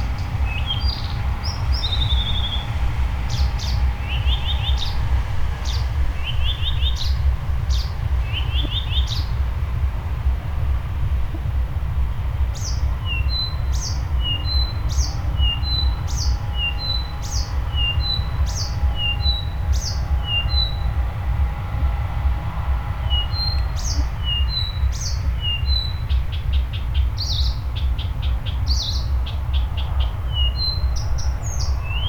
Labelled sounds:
Blyth's Reed Warbler (Acrocephalus dumetorum)
- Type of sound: song